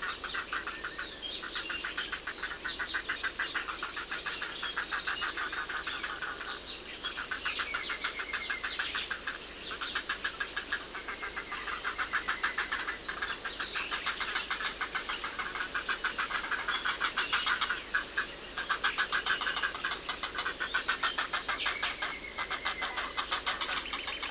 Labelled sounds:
Grey Heron (Ardea cinerea)
- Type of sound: call